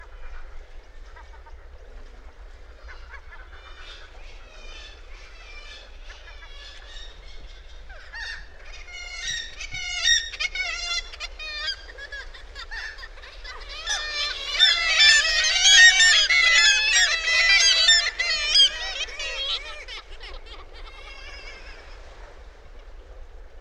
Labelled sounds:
Black-legged Kittiwake (Rissa tridactyla)
- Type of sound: call
- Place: Wicklow, County Wicklow, Ireland
- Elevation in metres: 0
- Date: 2022-05-02 22:00